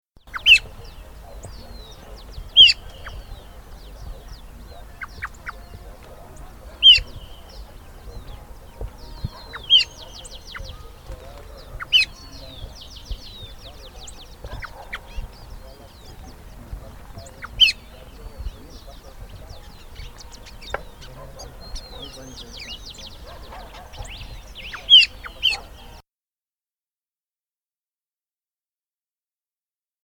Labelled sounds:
Chiguanco Thrush (Turdus chiguanco)
- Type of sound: call
- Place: AM Peru Peru, cuzco, before Sacsayhuaman
- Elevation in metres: 3600
- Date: 2011-11-10 6:10